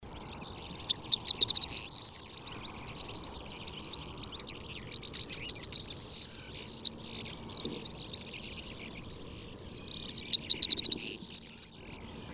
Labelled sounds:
Corn Bunting (Emberiza calandra)
- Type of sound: song
- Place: Timoneda d'Alfés, Lleida, Catalonia, Spain
- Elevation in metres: 190
- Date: 2014-03-02 09:26
- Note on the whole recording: perched on a bush